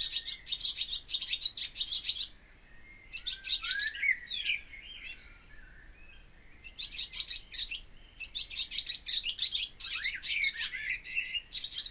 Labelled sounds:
Barn Swallow (Hirundo rustica)
- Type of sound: song